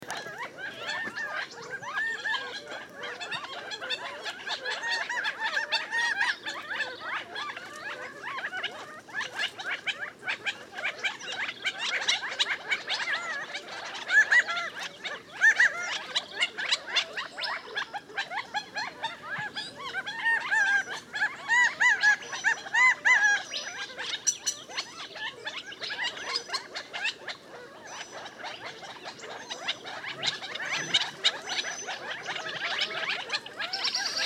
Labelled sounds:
Gambel's Quail (Callipepla gambelii)
- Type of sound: call, song
- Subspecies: gambelii
- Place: Leslie Canyon National Wildlife Refuge, Cochise County, Arizona, United States
- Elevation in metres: 1400
- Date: 2022-08-23 08:56